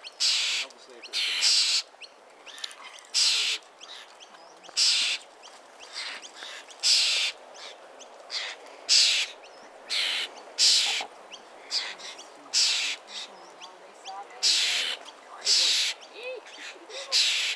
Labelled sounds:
Apostlebird (Struthidea cinerea)
- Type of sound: call